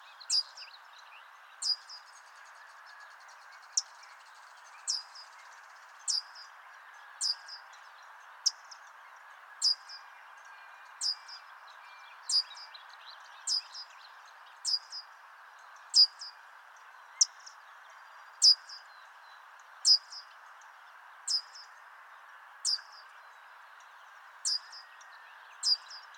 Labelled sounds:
Striped Sparrow (Oriturus superciliosus)
- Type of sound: call
- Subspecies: superciliosus
- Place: Parque Estatal Sierra Morelos, Toluca de Lerdo, Toluca, Estado de México, Mexico
- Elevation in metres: 2700
- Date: 2022-07-12 07:28